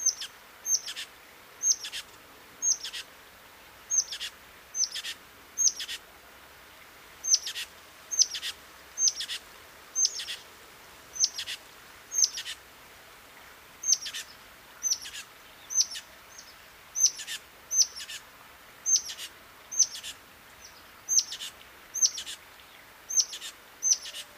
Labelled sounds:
Oak Titmouse (Baeolophus inornatus)
- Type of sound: call